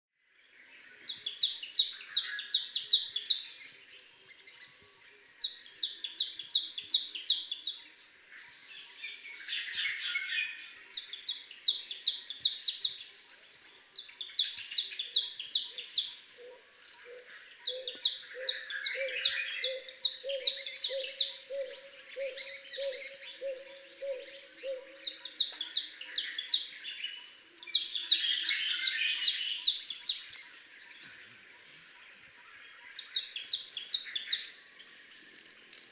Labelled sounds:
Bamboo Warbler (Locustella alfredi)
- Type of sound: song
- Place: Nyachisala Forest, Kakoma, Mwinilunga, Northwestern Province, Zambia
- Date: 2019-09-19 06:00